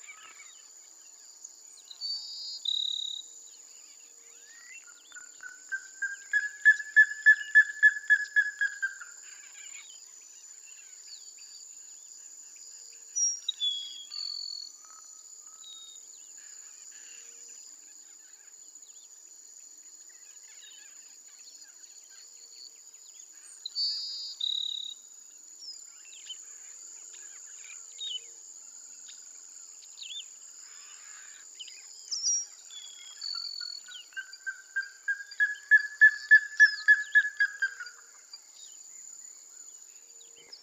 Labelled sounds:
Plumbeous Ibis (Theristicus caerulescens)
- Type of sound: call